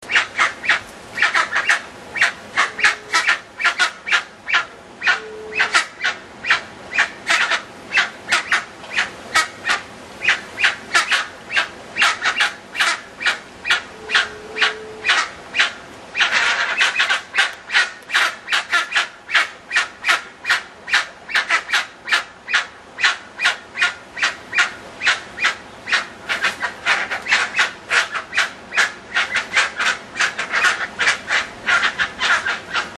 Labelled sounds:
Dusky-legged Guan (Penelope obscura)
- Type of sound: call
- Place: Mina Valencia, Lavalleja, Uruguay
- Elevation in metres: 00
- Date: 2006-11-12 10:00